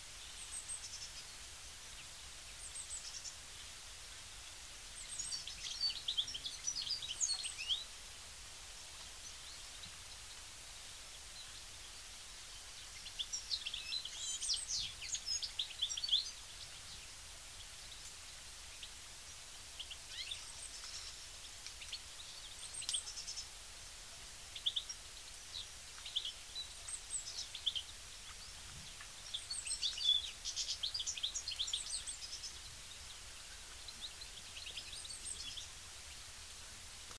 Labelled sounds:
European Goldfinch (Carduelis carduelis)
- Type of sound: song